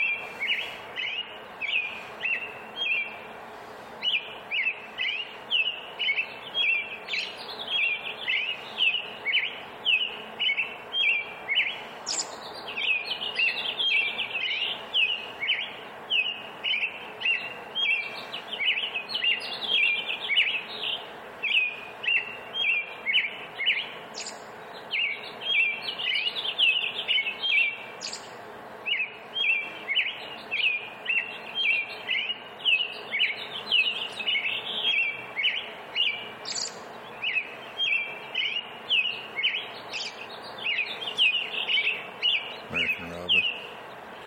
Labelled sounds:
American Robin (Turdus migratorius)
- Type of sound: song